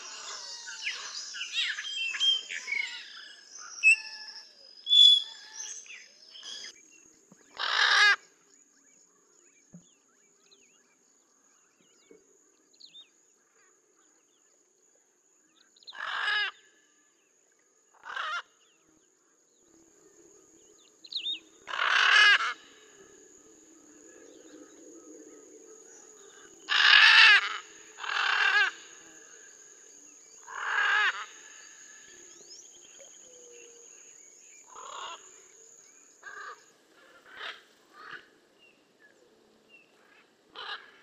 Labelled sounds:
Blue-and-yellow Macaw (Ara ararauna)
- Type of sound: call